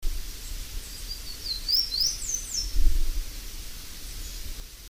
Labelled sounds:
Golden-crowned Warbler (Basileuterus culicivorus)
- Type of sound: song
- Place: RPPN Prima Luna, Nova Trento, Santa Catarina, Brazil
- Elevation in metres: 330
- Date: 2010-02-28 12:40